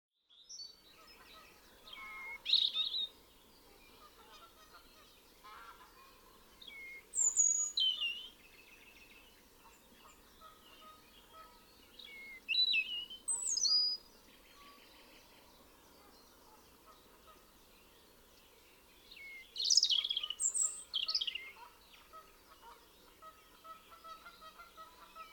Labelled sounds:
European Robin (Erithacus rubecula)
- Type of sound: song
- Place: Mechels Broek, Mechelen, Antwerpen, Belgium
- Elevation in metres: 0
- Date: 2021-04-25 06:30